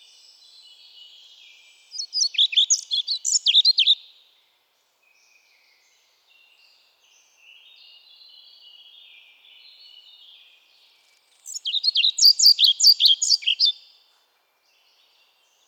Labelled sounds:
European Pied Flycatcher (Ficedula hypoleuca)
- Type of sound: song